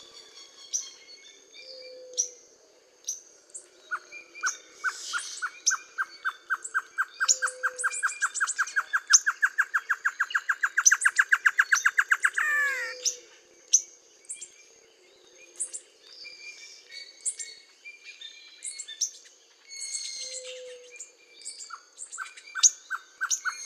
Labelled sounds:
Great Antshrike (Taraba major)
- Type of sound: song